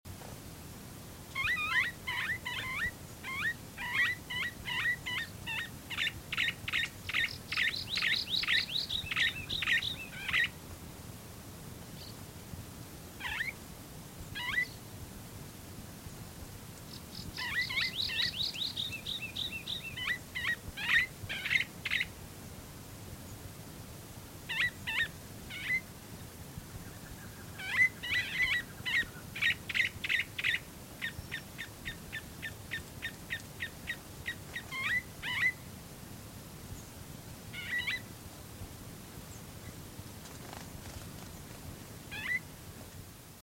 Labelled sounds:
Southern White-fringed Antwren (Formicivora grisea)
- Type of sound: call, song
- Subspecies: grisea
- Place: San Carlos del Rio Negro, Amazonas, Venezuela
- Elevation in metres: 119
- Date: 1985-04-22
- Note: Bushy thicket on white sand